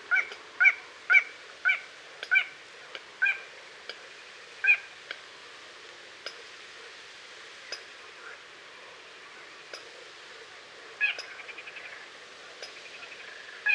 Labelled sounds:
Little Crake (Zapornia parva)
- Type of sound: song